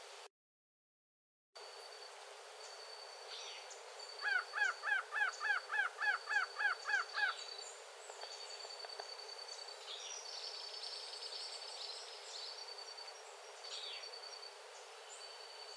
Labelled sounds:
Variable Antshrike (Thamnophilus caerulescens)
- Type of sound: song